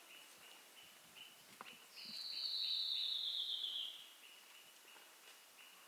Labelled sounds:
Canyon Wren (Catherpes mexicanus)
- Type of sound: song
- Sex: male
- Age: adult
- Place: REMM-- El Chalate Grande, Sonora, MX, Mexico
- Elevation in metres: 650
- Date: 2014-12-13 18:35
- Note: Short clip of one very rapid song, echoing off a steep gully. At dusk